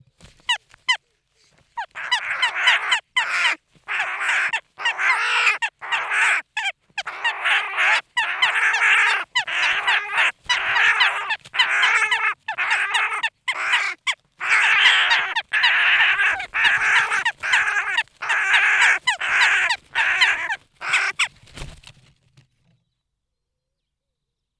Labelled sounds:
Western Jackdaw (Coloeus monedula)
- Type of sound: call, combat
- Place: near Hessay, York, England, United Kingdom
- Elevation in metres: 20
- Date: 2021-04-19 13:00